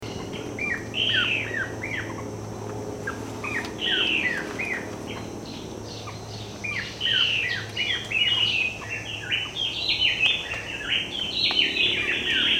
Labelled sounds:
Riparian Antbird (Cercomacroides fuscicauda)
- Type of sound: song
- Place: Puerto Hamburgo, Riberalta, Beni, Bolivia
- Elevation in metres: 130
- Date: 2018-07-22 08:00